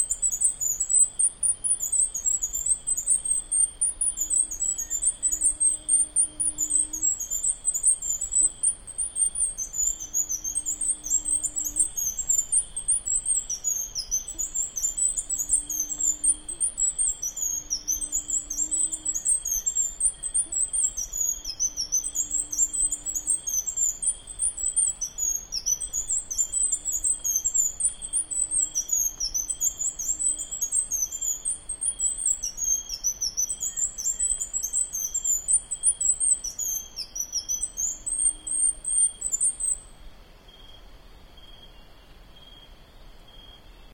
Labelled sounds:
Olive Finch (Arremon castaneiceps)
- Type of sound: song